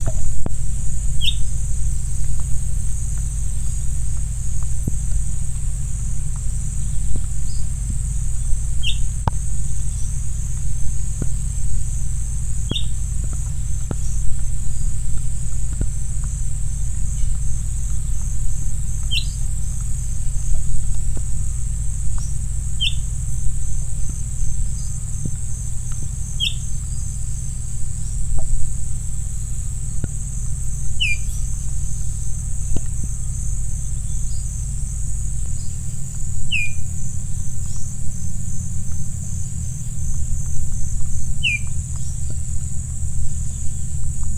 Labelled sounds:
Yellow Oriole (Icterus nigrogularis)
- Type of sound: call
- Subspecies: nigrogularis
- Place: Route de Guatemala (Kourou), French Guiana
- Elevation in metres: 10
- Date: 2013-07-09 08:30
- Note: Solitary tree in a pasture. Calm series of calls not far from the nest in the same tree